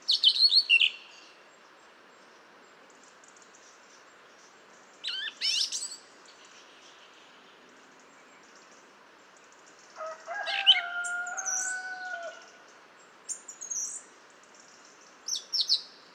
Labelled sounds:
Song Thrush (Turdus philomelos)
- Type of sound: song